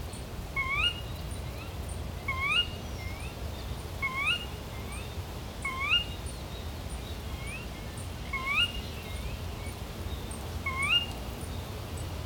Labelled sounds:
Sora (Porzana carolina)
- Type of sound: song